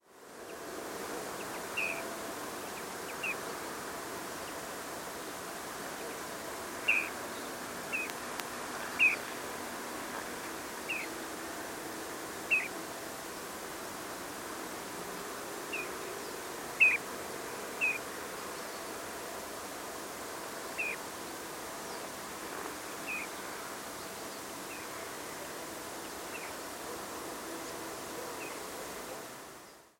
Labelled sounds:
Eurasian Dotterel (Charadrius morinellus)
- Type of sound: flight call
- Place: Balloerveld, Aa en Hunze, Drenthe, Netherlands
- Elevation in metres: 10
- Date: 2019-10-02 09:45
- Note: Normalized (-7.0 dB), High Pass filter (Rolloff 12 dB at 1200 Hz)